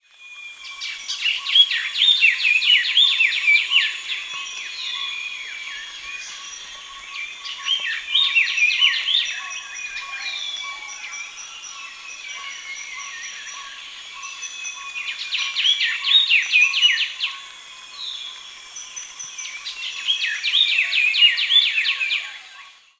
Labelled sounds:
Sooty-capped Babbler (Malacopteron affine)
- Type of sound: song
- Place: Kampar Peninsula, Pelalawan Regency, Riau, Indonesia
- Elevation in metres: 20
- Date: 2020-09-28 17:00
- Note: HPF -6dB Amplify -3dB